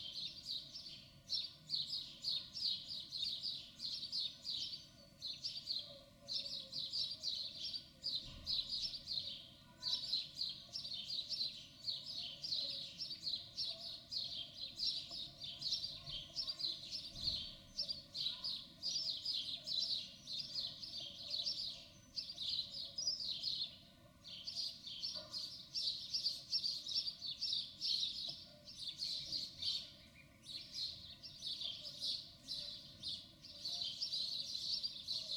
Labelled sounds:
House Sparrow (Passer domesticus)